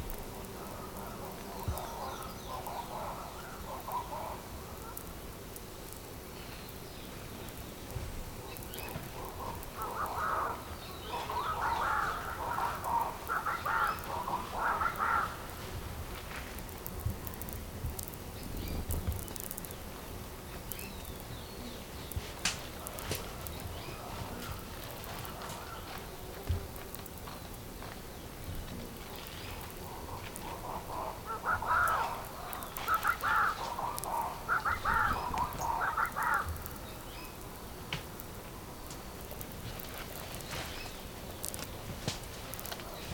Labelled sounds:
Rufous-headed Chachalaca (Ortalis erythroptera)
- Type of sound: call
- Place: El Limo, Loja, Ecuador
- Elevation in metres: 1000
- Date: 2005-04-20 11:00